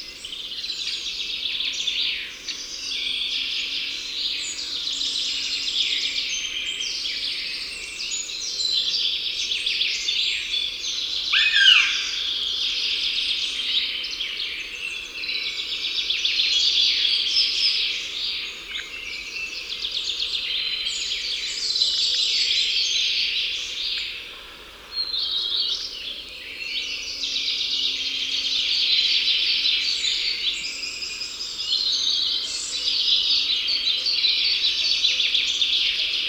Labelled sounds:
Northern Goshawk (Accipiter gentilis)
- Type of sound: call